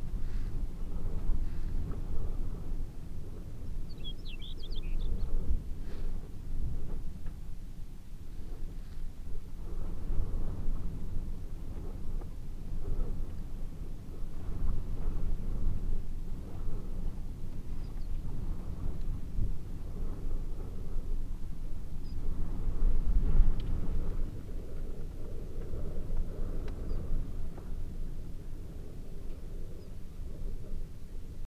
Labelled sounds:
Chestnut-collared Longspur (Calcarius ornatus)
- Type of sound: song